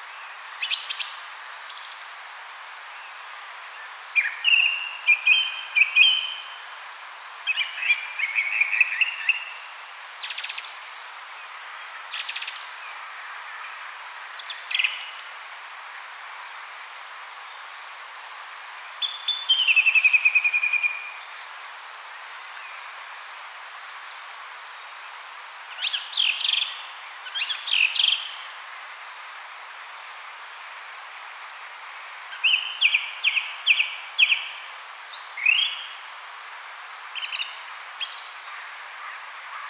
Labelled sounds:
Song Thrush (Turdus philomelos)
- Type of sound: song